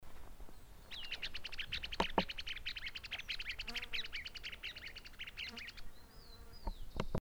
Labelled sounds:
Greater Wagtail-Tyrant (Stigmatura budytoides)
- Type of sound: song
- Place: Reserva Pedro Luro, Toay, La Pampa, Argentina
- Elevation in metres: 70
- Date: 2011-11-13